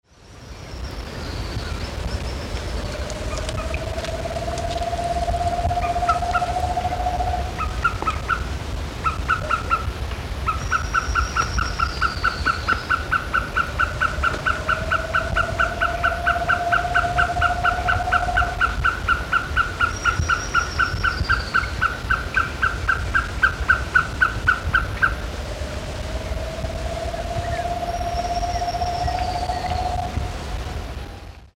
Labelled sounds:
Blackish Tapaculo (Scytalopus latrans)
- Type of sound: song
- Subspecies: latrans
- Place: Bolívar: 10 km NW Salinas, Ecuador
- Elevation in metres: 3300
- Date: 1995-02-02 06:08